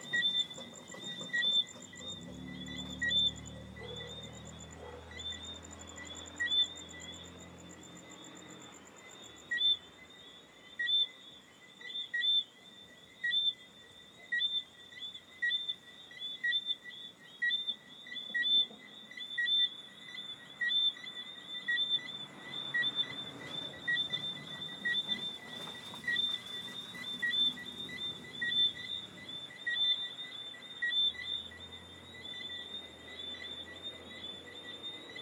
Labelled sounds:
Lesser Antillean Frog (Eleutherodactylus johnstonei)
- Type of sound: territorial call